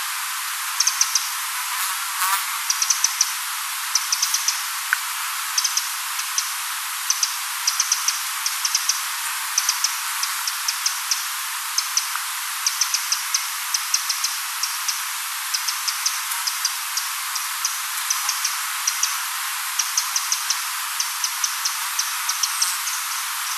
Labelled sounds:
European Robin (Erithacus rubecula)
- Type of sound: alarm call